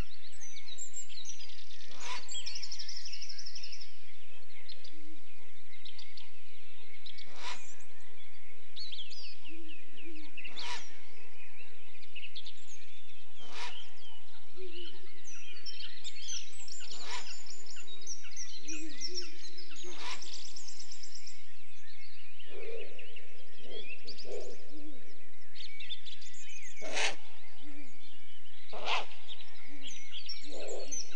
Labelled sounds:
Ural Owl (Strix uralensis)